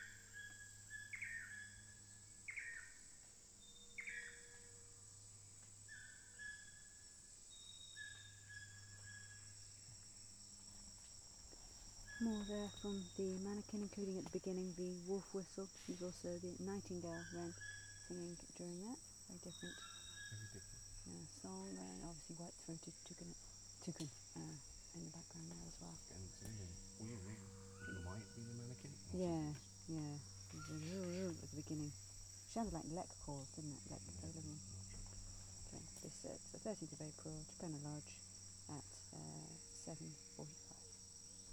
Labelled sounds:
Blue-backed Manakin (Chiroxiphia pareola)
- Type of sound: call